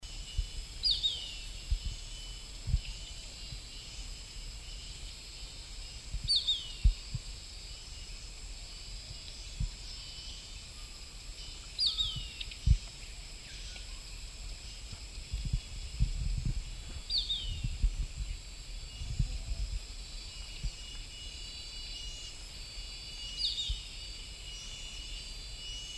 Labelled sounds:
Plumbeous Kite (Ictinia plumbea)
- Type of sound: song
- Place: Posada Amazonas Lodge. Rio Tambopata, Madre de Dios., Peru
- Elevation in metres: 200
- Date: 2011-12-29
- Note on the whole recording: Perched bird from tower of Posada Amazonas